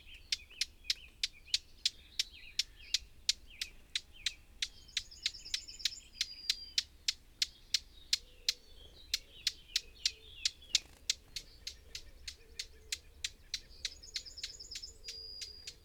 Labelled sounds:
Lesser Whitethroat (Curruca curruca)
- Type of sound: call